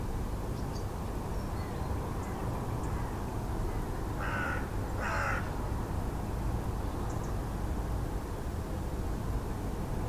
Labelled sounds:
Carrion Crow (Corvus corone)
- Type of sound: call
- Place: Roosendaal, Roosendaal, Noord-Brabant, Netherlands
- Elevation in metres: 10
- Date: 2020-09-02 06:42